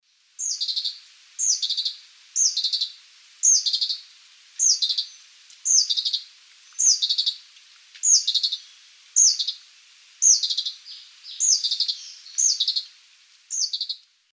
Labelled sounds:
Mountain Wren (Troglodytes solstitialis)
- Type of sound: call
- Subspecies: solstitialis
- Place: Napo: 'Cabañas San Isidro', 1-2 km SW Cosanga, Ecuador
- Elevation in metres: 2050